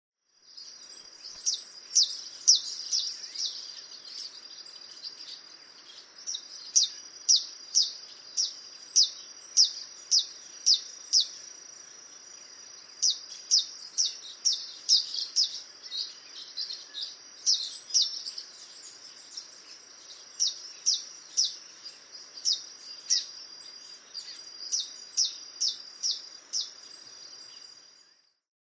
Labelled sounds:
Brown Violetear (Colibri delphinae)